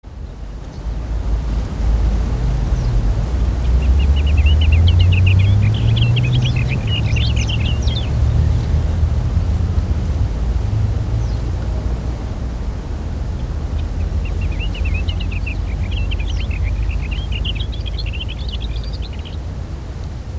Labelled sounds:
Booted Warbler (Iduna caligata)
- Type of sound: song
- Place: Cheboksarskiy Rayon, Chuvashia, Russian Federation
- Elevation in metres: 140
- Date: 2018-06-18 11:00